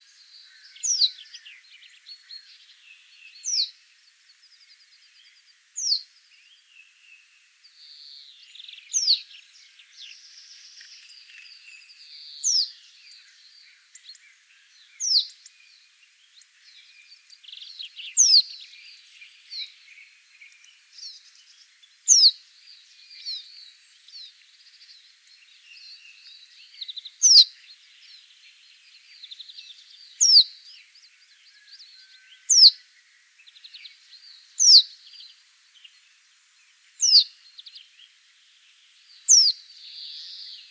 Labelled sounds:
Common Reed Bunting (Emberiza schoeniclus)
- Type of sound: call
- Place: Augsburg, Siebentischwald, east of past Behringer Hof, Germany
- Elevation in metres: 500
- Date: 2014-02-23
- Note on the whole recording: in mixed forest beneath a little open area. bird was perched in the top of a bush